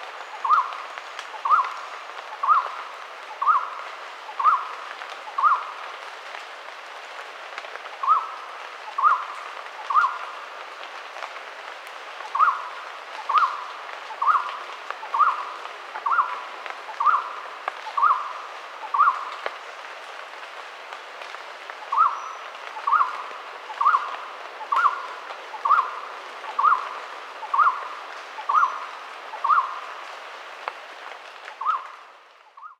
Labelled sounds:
Golden-throated Barbet (Psilopogon franklinii)
- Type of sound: song